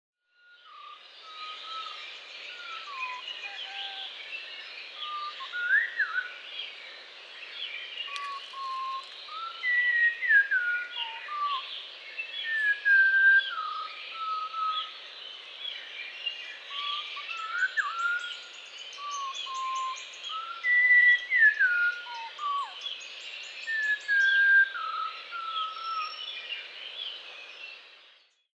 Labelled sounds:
Malabar Whistling Thrush (Myophonus horsfieldii)
- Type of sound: song
- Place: Munnar, Idukki County, Kerala, India
- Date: 2017-04-15 6:15